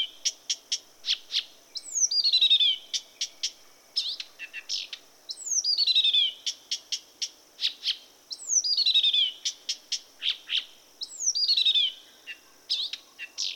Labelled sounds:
Blyth's Reed Warbler (Acrocephalus dumetorum)